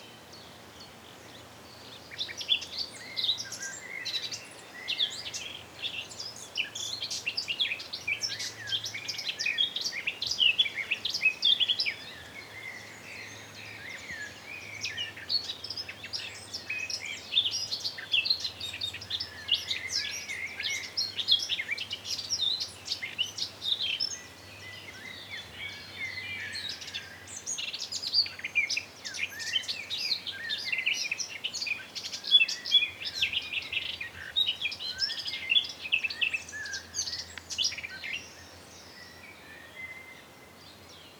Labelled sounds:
Eurasian Blackcap (Sylvia atricapilla)
- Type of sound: song